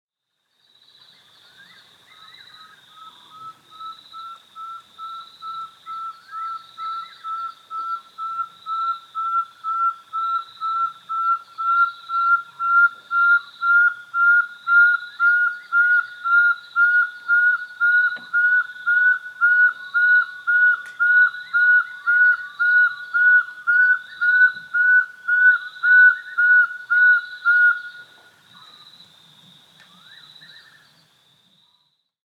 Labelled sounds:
Pearl-spotted Owlet (Glaucidium perlatum)
- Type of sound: song
- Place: Manyeleti Game Reserve, South Africa
- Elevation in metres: 360
- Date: 2023-08-31 04:30